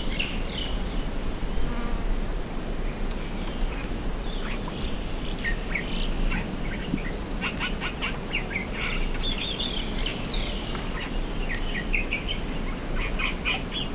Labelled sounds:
Cook Reed Warbler (Acrocephalus kerearako)
- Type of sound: song